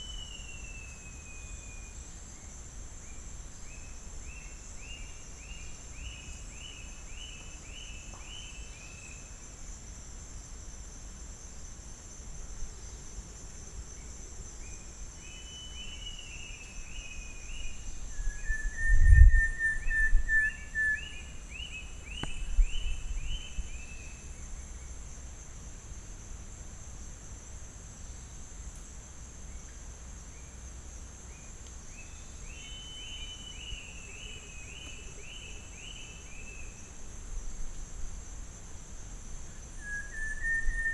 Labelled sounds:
Great Jacamar (Jacamerops aureus)
- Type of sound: song